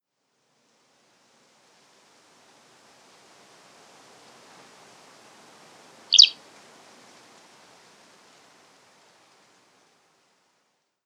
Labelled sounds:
Eurasian Skylark (Alauda arvensis)
- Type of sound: call, nocturnal flight call
- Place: Arnhem, Arnhem, Gelderland, Netherlands
- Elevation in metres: 10
- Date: 2019-10-21 05:30